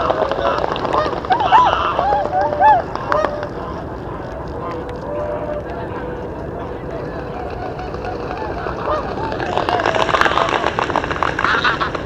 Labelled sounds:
Tundra Swan (Cygnus columbianus)
- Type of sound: call